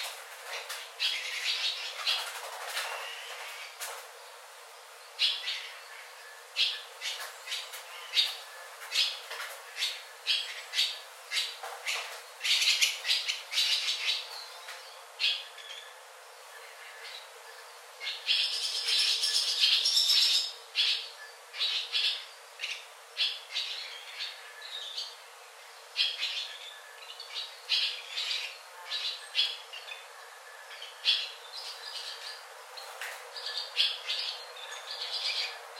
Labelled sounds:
Barn Swallow (Hirundo rustica)